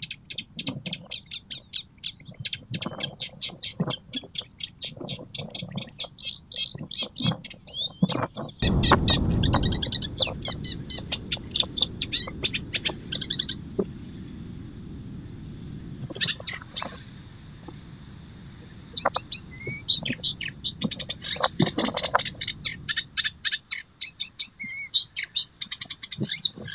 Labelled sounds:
African Reed Warbler (Acrocephalus baeticatus)
- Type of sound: call